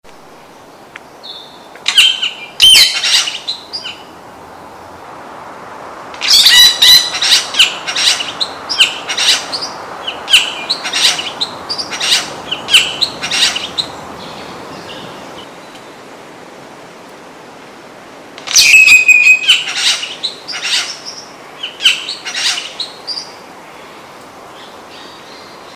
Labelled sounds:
Tooth-billed Bowerbird (Scenopoeetes dentirostris)
- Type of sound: song
- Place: Crater Lakes National Park (Lake Barrine), Queensland, Australia
- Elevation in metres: 750
- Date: 2014-12-12 08:00